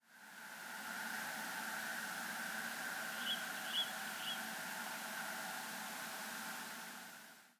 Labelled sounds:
Water Rail (Rallus aquaticus)
- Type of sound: flight call
- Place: Tychy Hetmańska (near Tychy), Tychy, śląskie, Poland
- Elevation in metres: 260
- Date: 2019-06-03 00:31
- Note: Nocturnal recording in the city, high pass filter 2000 Hz, 12 dB, ZOOM H1